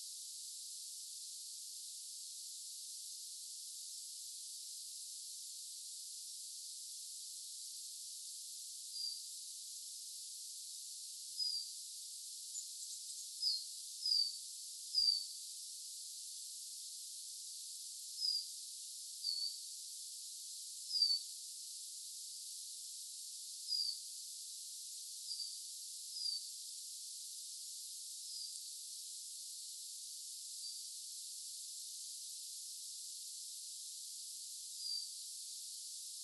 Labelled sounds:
Eurasian Siskin (Spinus spinus)
- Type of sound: call